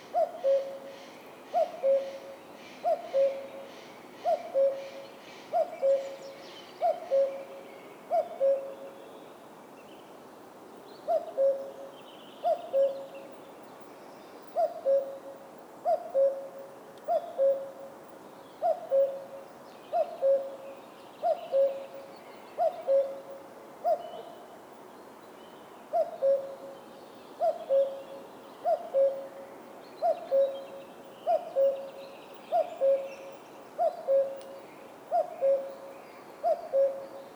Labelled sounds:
Common Cuckoo (Cuculus canorus)
- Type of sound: song